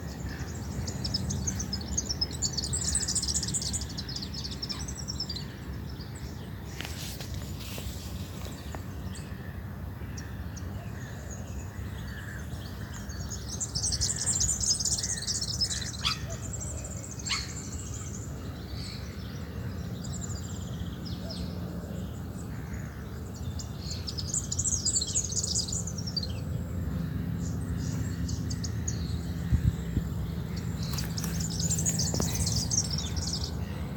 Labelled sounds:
Variegated Fairywren (Malurus lamberti)
- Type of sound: song
- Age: adult
- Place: Williamstown, City of Hobsons Bay, Victoria, Australia
- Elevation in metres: 0
- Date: 2022-12-27 11:26